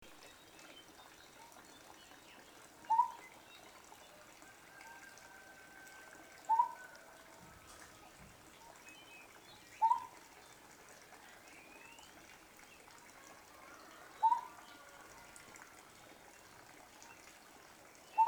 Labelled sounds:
Blue-throated Motmot (Aspatha gularis)
- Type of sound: song
- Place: Chelemha Private Reserve, Alta Verapaz, Guatemala
- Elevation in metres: 2100
- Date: 2015-03-18 05:45
- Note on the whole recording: A second bird is responding in the distance; interference from sound of nearby running water, and several distant roosters crowing